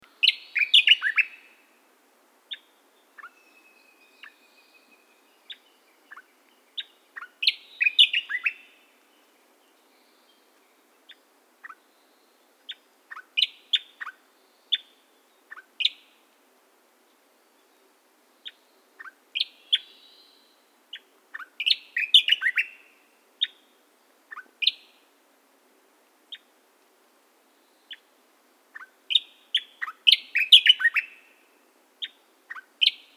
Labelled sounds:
Sakhalin Grasshopper Warbler (Helopsaltes amnicola)
- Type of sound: song
- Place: Sekihoku Pass, Kitami, Hokkaido Prefecture, Japan
- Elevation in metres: 1000
- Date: 2013-06-22 11:45
- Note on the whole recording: Singing from dense bamboo understorey. Same bird as on XC155687